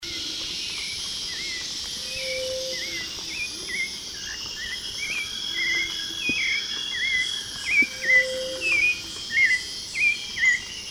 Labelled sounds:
Hauxwell's Thrush (Turdus hauxwelli)
- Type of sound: song
- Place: Reserva Extrativista Alto Juruá. Foz do Breu, Brazil
- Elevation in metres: 230
- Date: 1999-09-15 05:35
- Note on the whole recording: V‡rzea forest